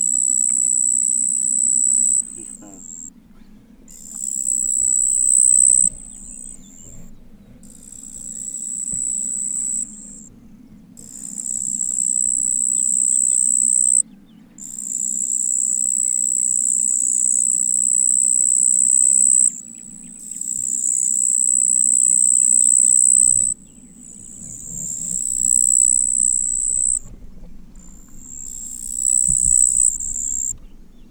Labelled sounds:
Pteronemobius heydenii
- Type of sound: calling song
- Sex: male
- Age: adult
- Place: Basilicata, Lago di Acerenza, 2010-06-12 loc1, Italy
- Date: 2010-06-12 12:58